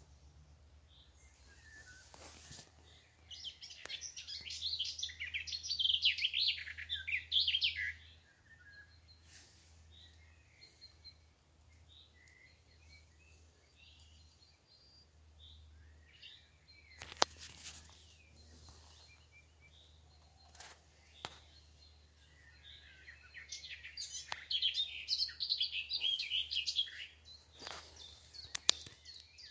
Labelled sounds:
Garden Warbler (Sylvia borin)
- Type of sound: song